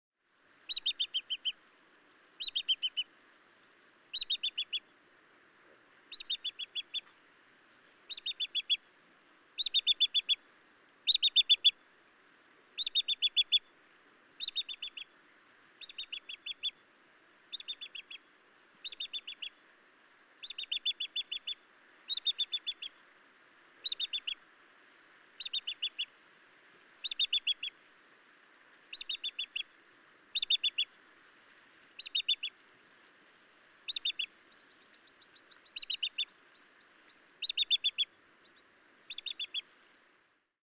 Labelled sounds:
Ibisbill (Ibidorhyncha struthersii)
- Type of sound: call
- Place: Kanda Shan valley, Nangqian, Qinghai, China
- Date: 2019-07-13 14:00